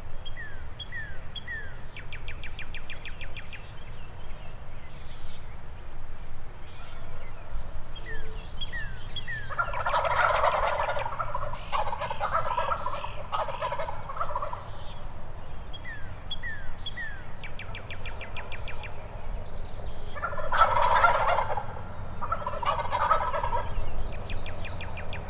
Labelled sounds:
Wild Turkey (Meleagris gallopavo)
- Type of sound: song